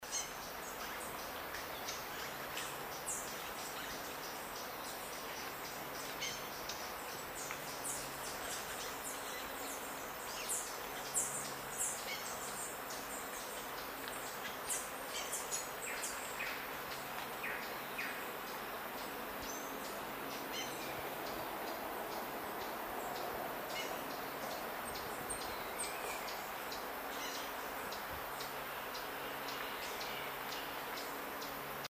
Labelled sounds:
Rufous-headed Tanager (Hemithraupis ruficapilla)
- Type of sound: call
- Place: Tijuca National Park - RJ, Brazil
- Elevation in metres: 600
- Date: 2009-05-03 11:30
- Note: The call is the twangy sound like 'ehf'